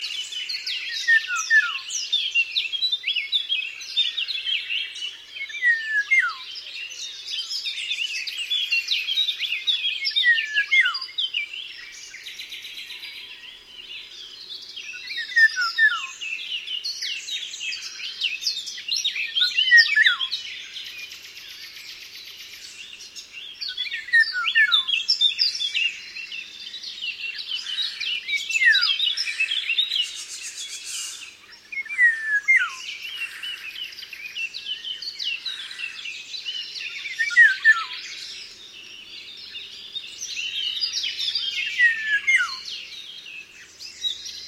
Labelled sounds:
Eurasian Golden Oriole (Oriolus oriolus)
- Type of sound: song
- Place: Tiszafured, Hungary
- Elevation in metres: 90
- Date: 2010-09-05 07:00